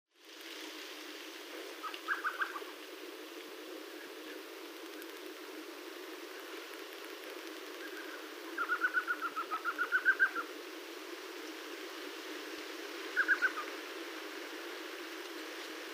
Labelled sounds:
Elf Owl (Micrathene whitneyi)
- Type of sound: call
- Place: Dugout Wells, Big Bend NP, Brewster Co, Texas, United States
- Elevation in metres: 1100
- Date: 2011-06-17 21:10